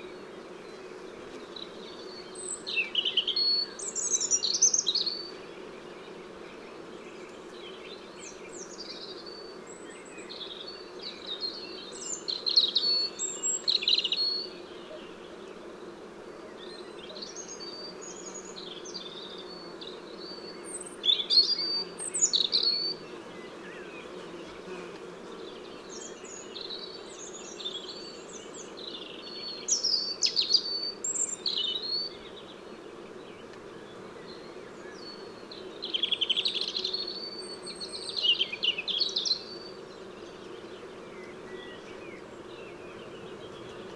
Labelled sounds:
European Robin (Erithacus rubecula)
- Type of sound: song